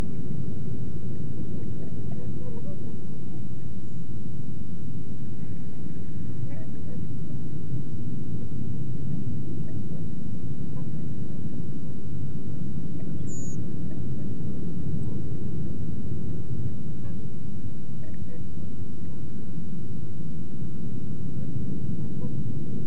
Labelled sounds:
Redwing (Turdus iliacus)
- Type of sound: nocturnal flight call
- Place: Tacumshane, Wexford, County Wexford, Ireland
- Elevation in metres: 0
- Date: 2022-02-28 22:18